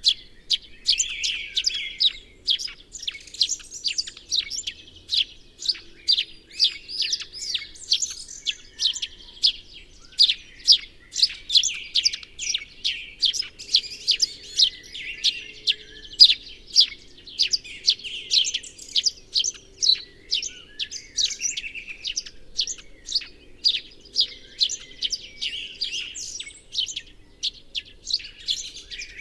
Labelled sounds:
Eurasian Tree Sparrow (Passer montanus)
- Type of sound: call